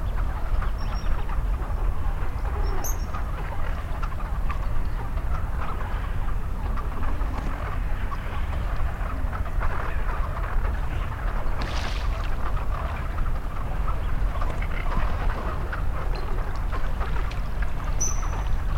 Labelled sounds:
Tufted Duck (Aythya fuligula)
- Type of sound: call